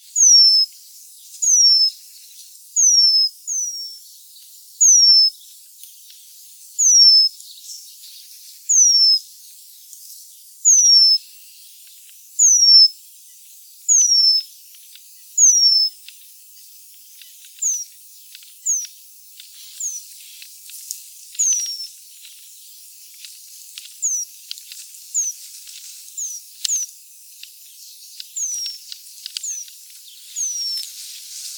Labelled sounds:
Eurasian Penduline Tit (Remiz pendulinus)
- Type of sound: call
- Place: Marais de Remoules (Camargue), Arles, Bouches-du-Rhone, France
- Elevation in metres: 0
- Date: 2017-02-26 08:00